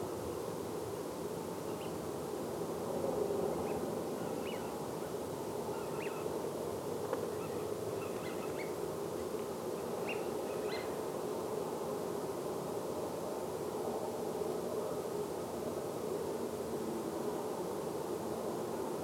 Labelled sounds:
Eurasian Wigeon (Mareca penelope)
- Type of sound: call, flight call, nocturnal flight call
- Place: Voorschoten, Voorschoten, Zuid-Holland, Netherlands
- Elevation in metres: 0
- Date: 2020-10-16 03:00
- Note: Presumed group of wigeons; calls seem somewhat faster than most common calls